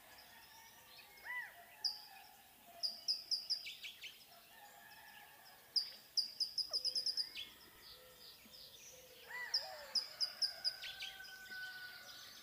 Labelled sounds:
California Quail (Callipepla californica)